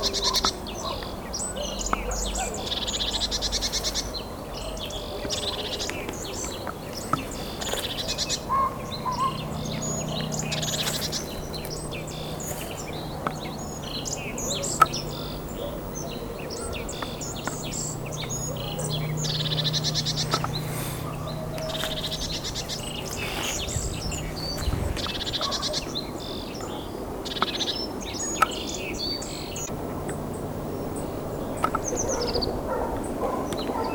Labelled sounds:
Azure Tit (Cyanistes cyanus)
- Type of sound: alarm call